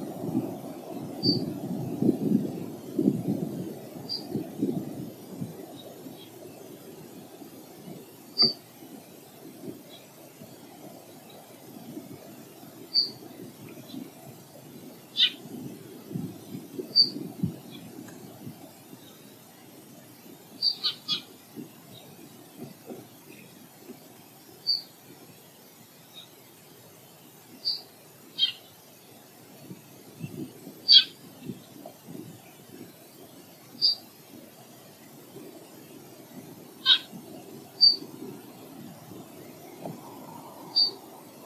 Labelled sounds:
Eurasian Tree Sparrow (Passer montanus)